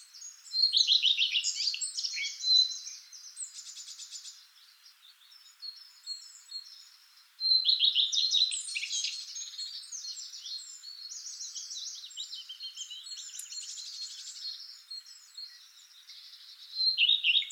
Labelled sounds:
Common Redstart (Phoenicurus phoenicurus)
- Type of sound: song